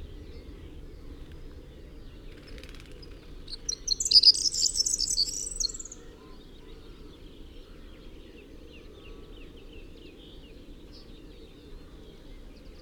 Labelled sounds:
Corn Bunting (Emberiza calandra)
- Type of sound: song